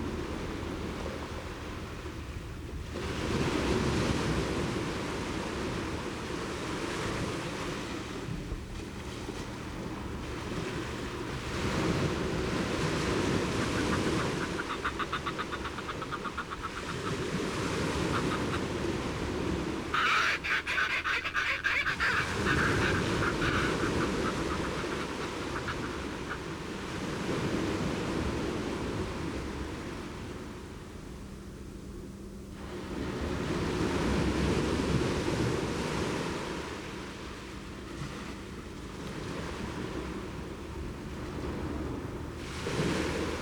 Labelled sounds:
Northern Fulmar (Fulmarus glacialis)
- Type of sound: call